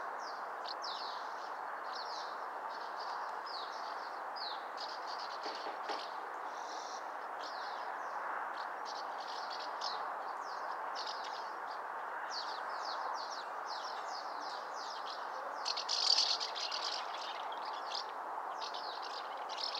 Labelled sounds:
Common House Martin (Delichon urbicum)
- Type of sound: flight call